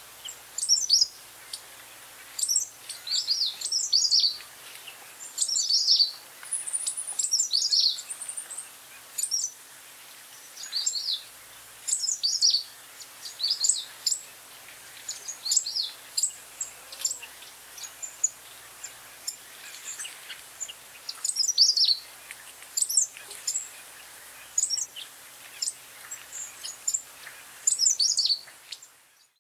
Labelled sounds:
Grey-hooded Warbler (Phylloscopus xanthoschistos)
- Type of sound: call